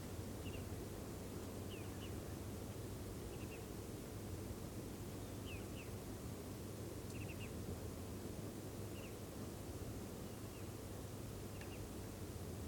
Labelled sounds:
Ruddy Turnstone (Arenaria interpres)
- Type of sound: flight call, nocturnal flight call
- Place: North Norfolk District (near Blakeney), Norfolk, England, United Kingdom
- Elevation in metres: 0
- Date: 2019-05-19 00:50